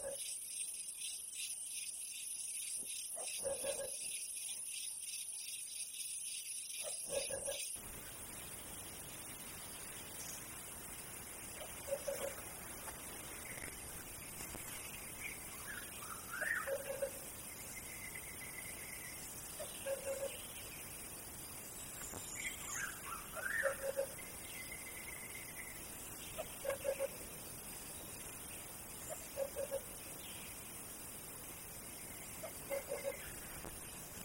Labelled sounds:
Sunda Cuckoo (Cuculus lepidus)
- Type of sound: song